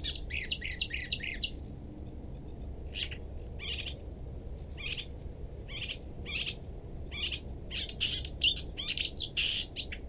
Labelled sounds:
Marsh Warbler (Acrocephalus palustris)
- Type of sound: song